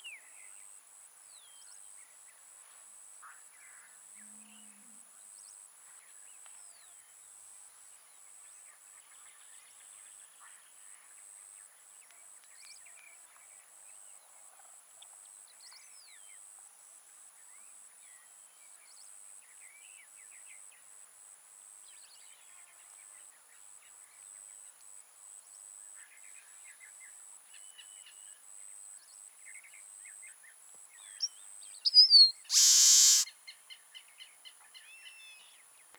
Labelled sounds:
Red-breasted Blackbird (Leistes militaris)
- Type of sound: song